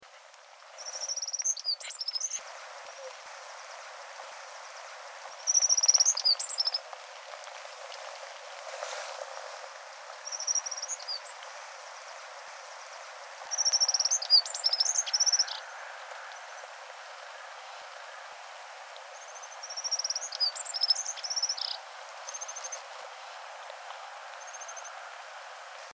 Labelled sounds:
Japanese Accentor (Prunella rubida)
- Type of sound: song
- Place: Asahidake Ski LIft, top, Hokkaido Prefecture, Japan
- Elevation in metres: 1600
- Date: 2013-06-21 12:10
- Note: Sitting on top of dense stunted bushes. Two cuts spliced together and edited to remove wind and other noise